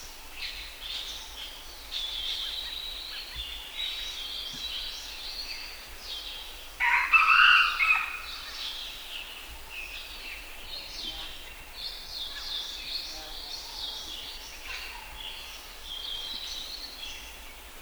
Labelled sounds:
Red Junglefowl (Gallus gallus)
- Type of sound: call